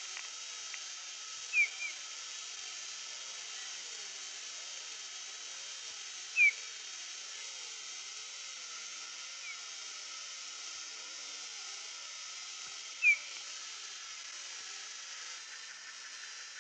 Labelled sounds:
White-tailed Kite (Elanus leucurus)
- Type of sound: call